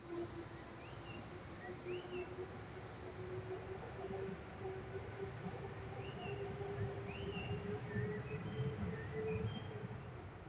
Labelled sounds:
Plain Laughingthrush (Pterorhinus davidi)
- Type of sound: song
- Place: Haidong, Qinghai, China
- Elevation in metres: 2100
- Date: 2023-06-20 18:45